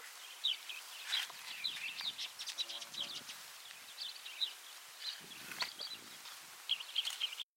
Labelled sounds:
Black-eared Sparrow-Lark (Eremopterix australis)
- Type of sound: flight call
- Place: Aberdeen Plain, Western District, Eastern Cape, South Africa
- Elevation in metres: 900
- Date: 2017-10-29 06:30
- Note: A sound clip I edited from a short video I took of a small flock of Black-eared Sparrow-larks flying and landing next to a drinking trough in the dry arid central Karoo west of Aberdeen